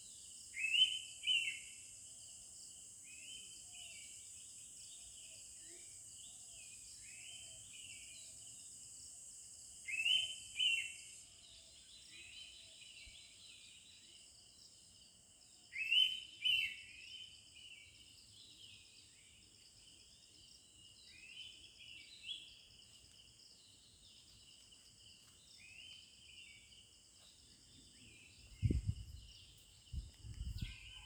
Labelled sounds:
Indian Pitta (Pitta brachyura)